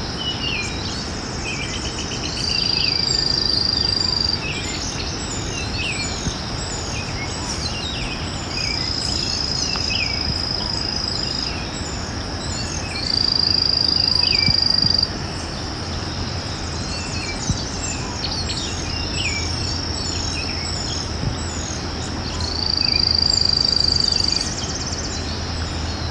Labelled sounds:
Violet-bellied Hummingbird (Chlorestes julie)
- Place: Pichincha: Reserva Natural Kapari, San Miguel de los Bancos, Ecuador
- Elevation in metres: 770
- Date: 2021-04-19 06:23